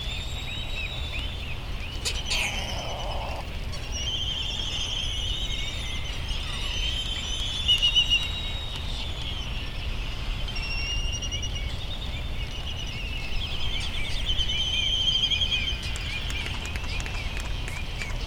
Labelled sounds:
Laysan Albatross (Phoebastria immutabilis)